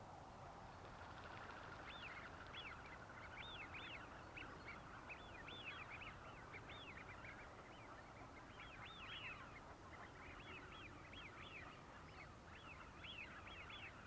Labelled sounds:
Eurasian Wigeon (Mareca penelope)
- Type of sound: call
- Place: Gmina Osieczna (near Wojnowice), leszczyński, Wielkopolskie, Poland
- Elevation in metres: 70
- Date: 2021-03-24 18:15